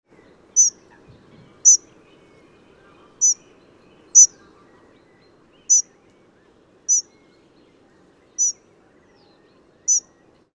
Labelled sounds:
Dunnock (Prunella modularis)
- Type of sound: call
- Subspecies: modularis
- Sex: male
- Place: Gmina Stary Brus (near Dominiczyn), włodawski, lubelskie, Poland
- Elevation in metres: 170
- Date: 2018-04-03 18:00